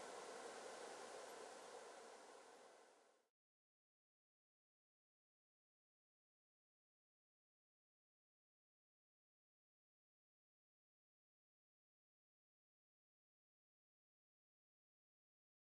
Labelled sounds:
Common Redshank (Tringa totanus)
- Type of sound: nocturnal flight call